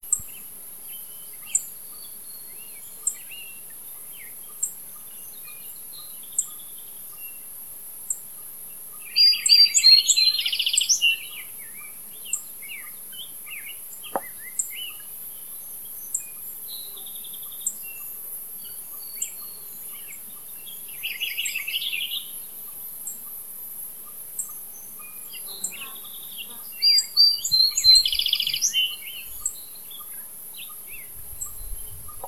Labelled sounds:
Song Sparrow (Melospiza melodia)
- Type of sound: song
- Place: White Salmon, Klickitat County, Washington, United States
- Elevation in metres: 650
- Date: 2018-06-20 09:00